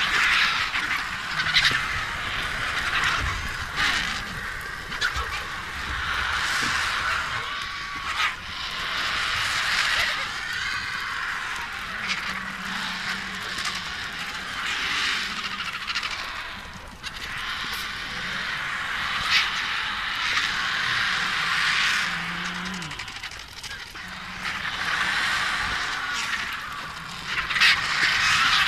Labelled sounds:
Griffon Vulture (Gyps fulvus)
- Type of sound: call